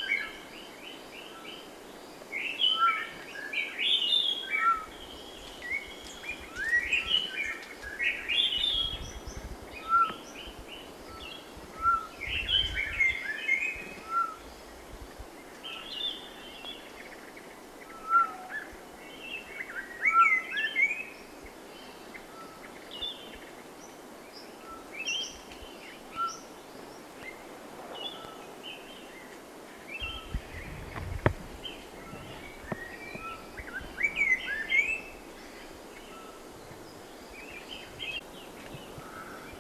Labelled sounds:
Tanzanian Illadopsis (Illadopsis distans)
- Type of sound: song